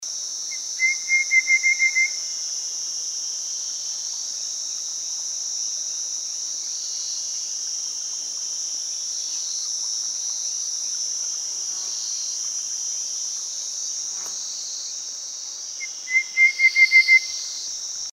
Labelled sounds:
Rufous-capped Babbler (Cyanoderma ruficeps)
- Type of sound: song
- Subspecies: ruficeps
- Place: Sengor, Bhutan
- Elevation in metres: 3000
- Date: 2012-11-17 11:30
- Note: Two birds seen here, one singing like this in thick understory cover in a bend in the road below Sengor